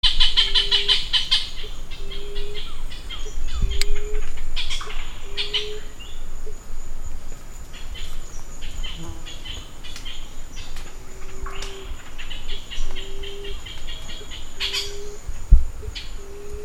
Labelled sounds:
Ochraceous Bulbul (Alophoixus ochraceus)
- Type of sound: call
- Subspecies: hallae
- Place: Seima Biodiversity Conservation Area - ONP Trail, Cambodia
- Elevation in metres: 130
- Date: 2012-04-19 10:50
- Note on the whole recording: I was not completely sure about the ID of this species in the field because of similarity to A. pallidus khmerensis which could potentiallly occur. ID is therefore based partly on discussion with James Eaton who has seen the birds at Seima well. At least two birds on this track. Same individuals as on XC97966